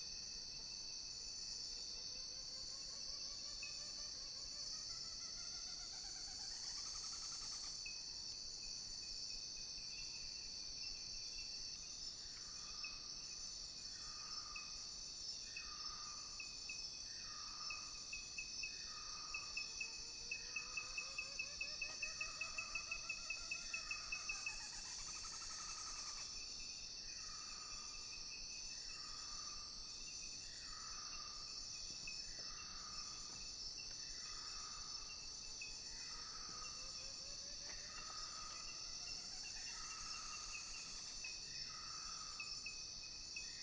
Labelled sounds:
Latham's Francolin (Peliperdix lathami)
- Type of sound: song, Nocturnal song
- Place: Gola Rainforest NP, Sierra Leone
- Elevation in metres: 280
- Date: 2023-02-04 03:35